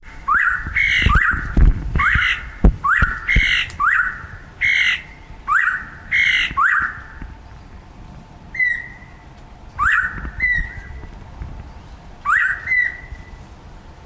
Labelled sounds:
Grey-sided Scimitar Babbler (Erythrogenys swinhoei)
- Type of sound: song
- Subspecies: swinhoei
- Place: Meitian Zhou, Wuyuan, Jiangxi Province, China
- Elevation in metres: 80
- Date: 2011-12-20